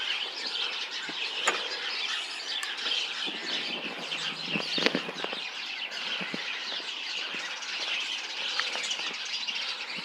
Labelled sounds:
House Sparrow (Passer domesticus)